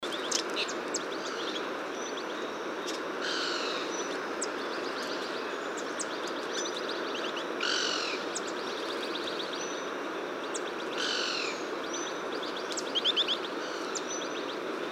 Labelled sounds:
Black-throated Bushtit (Aegithalos concinnus)
- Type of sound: call, mixed flock with btbt as dominant species
- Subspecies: iredalei
- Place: Yongkala side-valley, Bhutan
- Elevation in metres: 1500
- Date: 2019-11-14 16:16